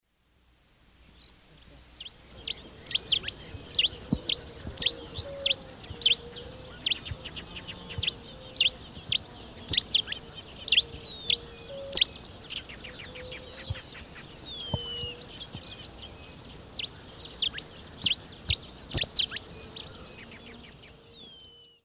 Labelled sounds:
Cinereous Finch (Piezorina cinerea)
- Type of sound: song
- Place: Piura: N of Sullana, Peru
- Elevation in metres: 100